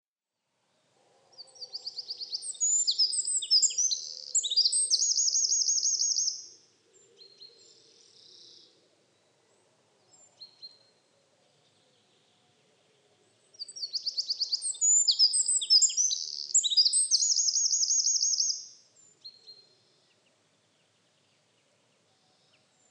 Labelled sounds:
Eurasian Wren (Troglodytes troglodytes)
- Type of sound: song
- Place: Södra Flänningen, N of Östervåla, Uppland, Sweden
- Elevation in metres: 70
- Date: 2013-04-14 07:30
- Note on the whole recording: Same bird as on XC130448